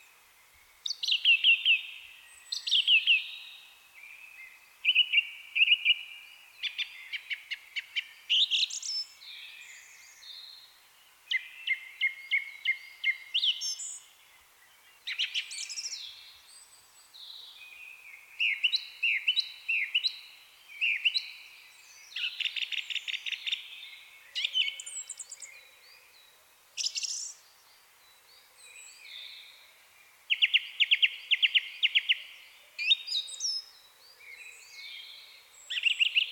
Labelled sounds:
Song Thrush (Turdus philomelos)
- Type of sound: song